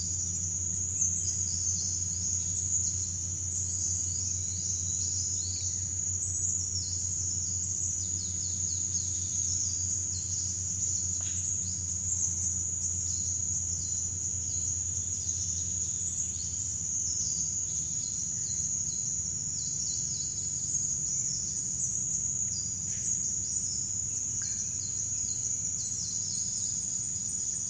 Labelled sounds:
Ruby-cheeked Sunbird (Chalcoparia singalensis)